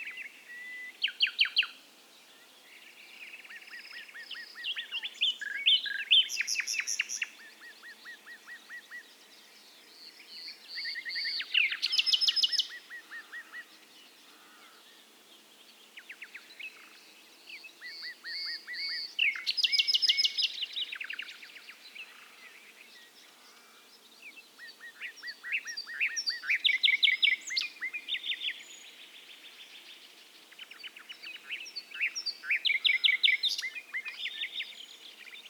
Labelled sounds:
Common Nightingale (Luscinia megarhynchos)
- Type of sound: song